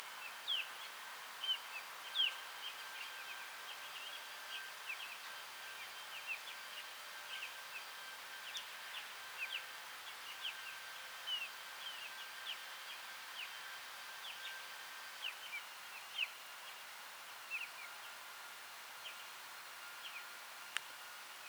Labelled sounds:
Western Osprey (Pandion haliaetus)
- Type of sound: call
- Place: 2310 North Wygant Street, North Portland, Multnomah County, Oregon, United States
- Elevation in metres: 60
- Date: 2022-04-24 12:30